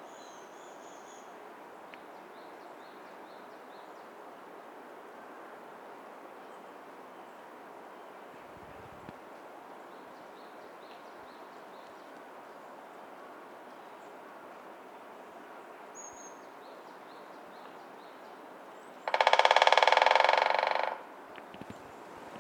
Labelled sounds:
White-backed Woodpecker (Dendrocopos leucotos)
- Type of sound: drumming